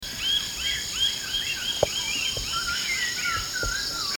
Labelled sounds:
Bay Woodpecker (Blythipicus pyrrhotis)
- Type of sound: call
- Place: Cuc Phuong National Park, Ninh Binh Province, Vietnam
- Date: 1996-01-08